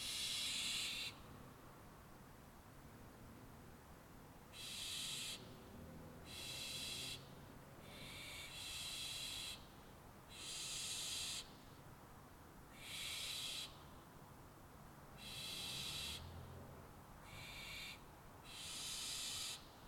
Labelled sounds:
Western Barn Owl (Tyto alba)